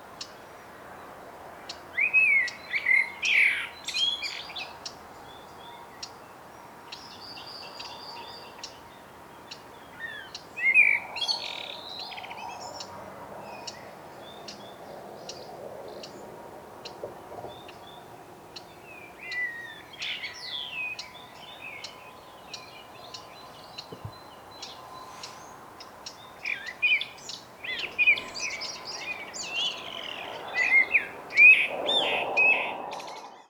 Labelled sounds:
Common Blackbird (Turdus merula)
- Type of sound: song